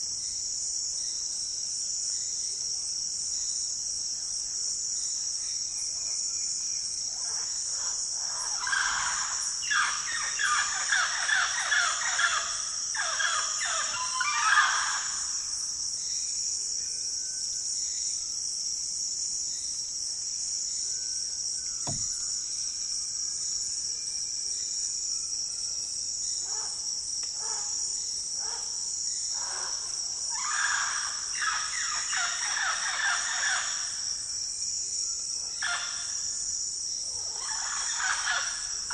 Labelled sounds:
Southern Mealy Amazon (Amazona farinosa)